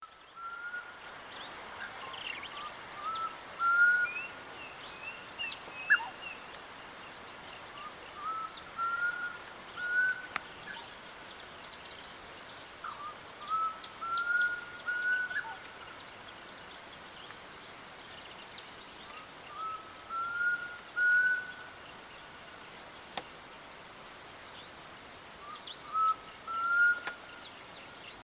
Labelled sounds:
Black Cuckoo (Cuculus clamosus)
- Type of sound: call
- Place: Humansdorp, Western District, Eastern Cape, South Africa
- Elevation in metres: 70
- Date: 2017-12-13 09:30